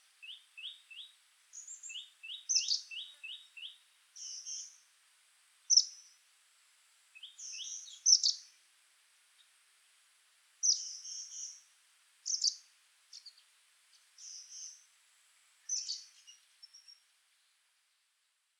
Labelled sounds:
Grey-breasted Prinia (Prinia hodgsonii)
- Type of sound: call